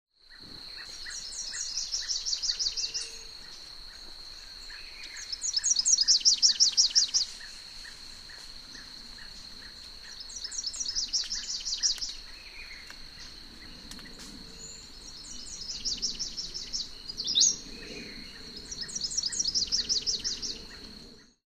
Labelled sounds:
Rufous-capped Warbler (Basileuterus rufifrons)
- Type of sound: song
- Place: Finca Rubel Chaim, Alta Verapaz, Guatemala
- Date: 2024-02-18 07:00